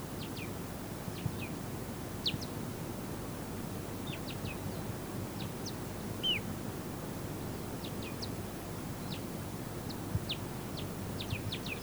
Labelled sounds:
Bolivian Blackbird (Oreopsar bolivianus)
- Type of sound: call